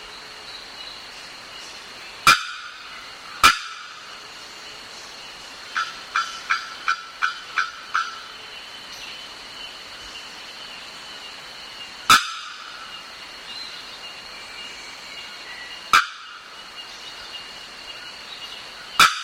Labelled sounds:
Bearded Bellbird (Procnias averano)
- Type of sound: call